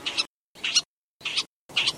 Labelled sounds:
Red-backed Shrike (Lanius collurio)
- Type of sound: mimicry/imitation, song
- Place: Trögden, Uppsala län, Sweden
- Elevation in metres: 10
- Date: 2017-05-19 08:00
- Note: Selection of calls from XC389581. Compare XC281704 and XC120486